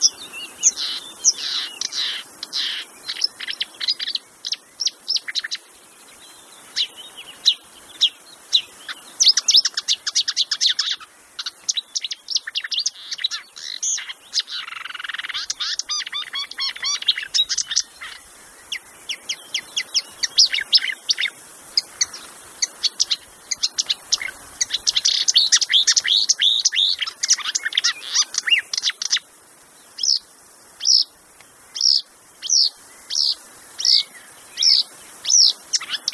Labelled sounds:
Marsh Warbler (Acrocephalus palustris)
- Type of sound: song